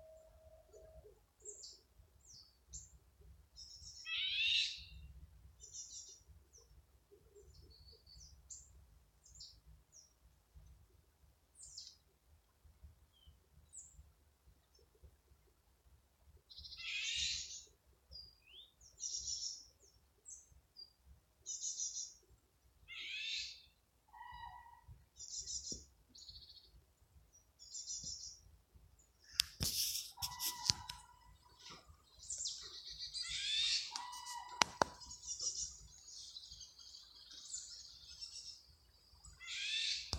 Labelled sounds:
Eurasian Golden Oriole (Oriolus oriolus)
- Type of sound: song